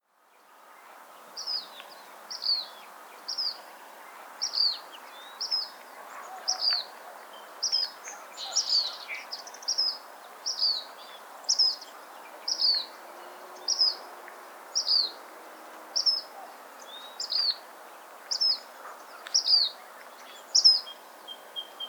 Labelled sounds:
Black Phoebe (Sayornis nigricans)
- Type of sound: song
- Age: adult
- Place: Laguna Lake, San Luis Obispo County, California, United States
- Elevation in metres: 40
- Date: 2021-03-17 13:30
- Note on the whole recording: (iXY Röde cardioid stereo mic, iphone 5s, Röde Rec app)